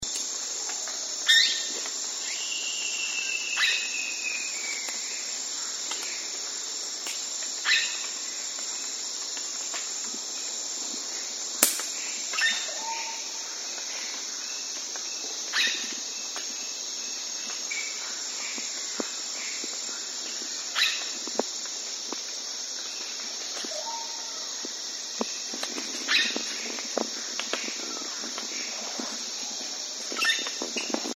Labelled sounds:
Vulturine Parrot (Pyrilia vulturina)
- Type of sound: song
- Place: Itaituba, Para, Brazil
- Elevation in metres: 70
- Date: 2012-07-26 09:30